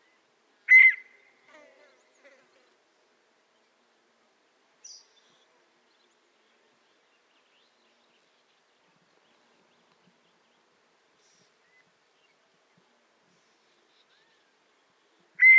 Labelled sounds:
Scaled Quail (Callipepla squamata)